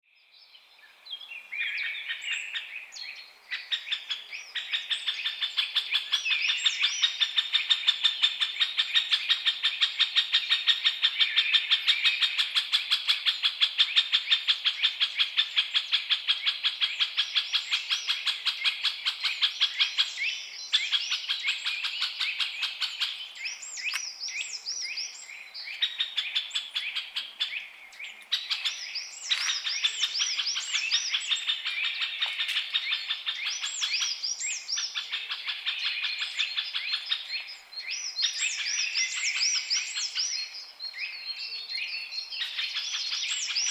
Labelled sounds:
Middle Spotted Woodpecker (Dendrocoptes medius)
- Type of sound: alarm call
- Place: Gmina Lipowiec Kościelny (near Krępa), Mława County, Masovian Voivodeship, Poland
- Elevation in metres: 160
- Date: 2014-04-23 08:30